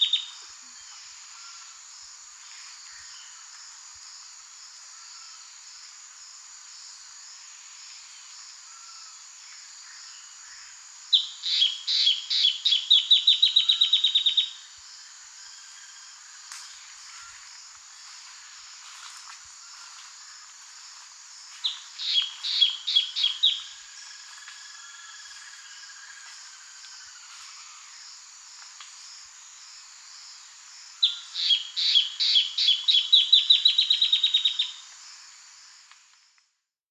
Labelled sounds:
Striated Antbird (Drymophila devillei)
- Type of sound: song